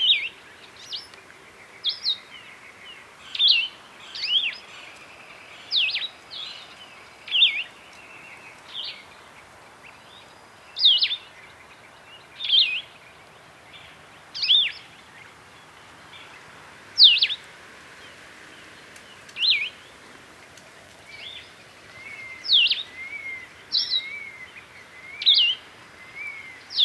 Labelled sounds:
Blue-headed Vireo (Vireo solitarius)